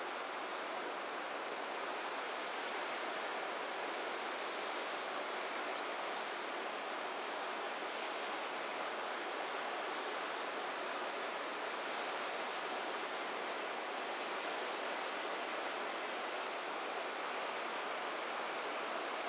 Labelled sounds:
European Rock Pipit (Anthus petrosus)
- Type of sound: call, flight call
- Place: Knott End-on-Sea, Fylde, Lancashire, England, United Kingdom
- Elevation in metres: 0
- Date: 2016-10-19 13:51